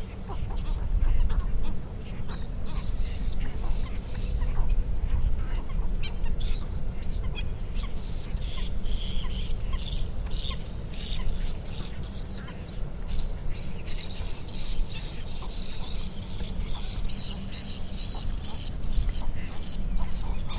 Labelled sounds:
Whiskered Tern (Chlidonias hybrida)
- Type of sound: flight call